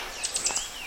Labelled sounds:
Philippine Hanging Parrot (Loriculus philippensis)
- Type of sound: call
- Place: Mount Kitanglad, Mindanao, Philippines
- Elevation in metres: 2500
- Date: 2015-01-19 10:00